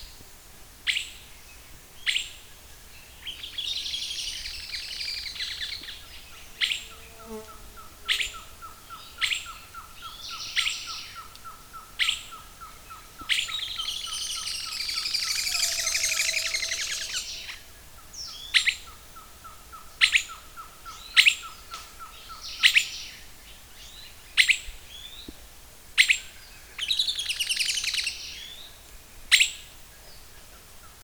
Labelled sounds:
Streaked Flycatcher (Myiodynastes maculatus)